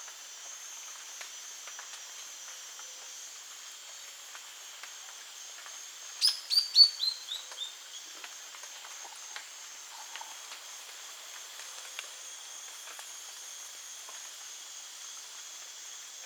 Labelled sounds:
Black-tailed Leaftosser (Sclerurus caudacutus)
- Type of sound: call